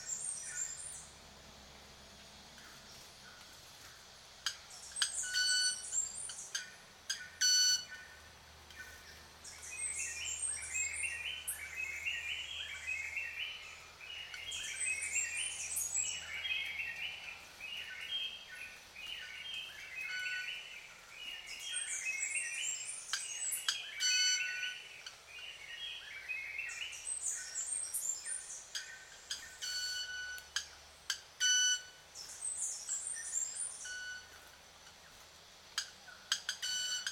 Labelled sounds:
Club-winged Manakin (Machaeropterus deliciosus)
- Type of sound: song